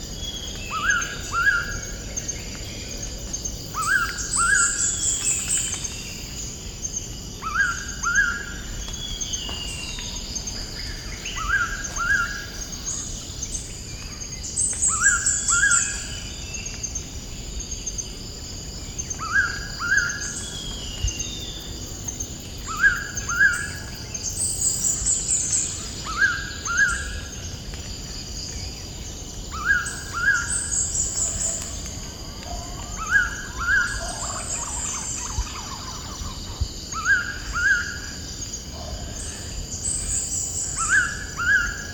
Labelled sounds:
Blue-winged Pitta (Pitta moluccensis)
- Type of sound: song
- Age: adult
- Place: Pulau Ubin, Singapore
- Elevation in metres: 50
- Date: 2021-04-18 08:00